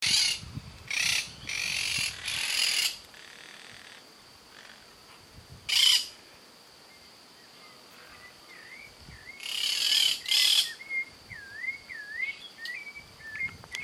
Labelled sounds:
Monk Parakeet (Myiopsitta monachus)
- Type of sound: song
- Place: 10 km S Pocone on Transpantaneira, Mato Grosso, Brazil
- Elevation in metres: 120
- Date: 2017-10-15 13:31